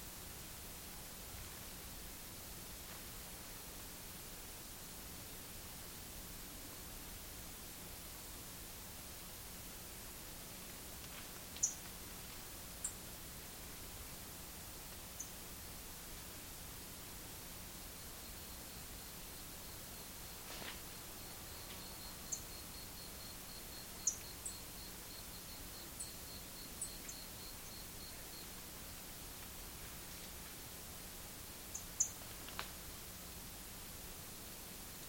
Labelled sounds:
Slate-throated Whitestart (Myioborus miniatus)
- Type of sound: call